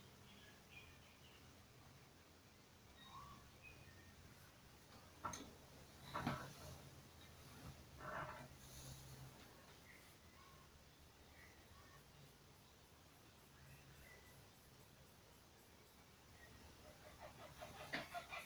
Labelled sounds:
Channel-billed Cuckoo (Scythrops novaehollandiae)